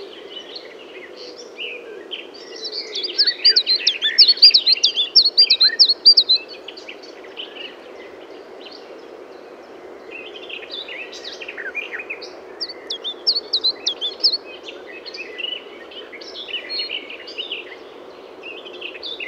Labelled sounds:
Common Chiffchaff (Phylloscopus collybita)
- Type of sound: song